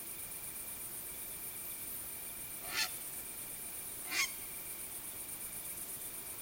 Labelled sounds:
Grey Heron (Ardea cinerea)
- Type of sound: nocturnal flight call
- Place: EIN Alta Garrotxa - Coll de Malrem, Spain
- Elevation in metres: 1100
- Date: 2020-09-14 21:25